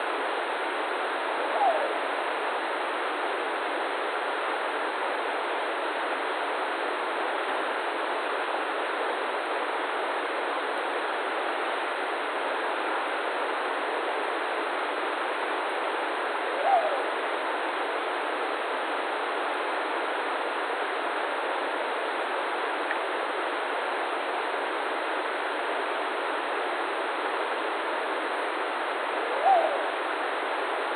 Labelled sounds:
African Wood Owl (Strix woodfordii)
- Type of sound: call
- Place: Mafuta_camp_site_forest_edge_near_Mafuta_village_South_Ukingu_(aka_Nguru)_Tanzania, Tanzania
- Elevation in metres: 603
- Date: 2021-08-15 18:36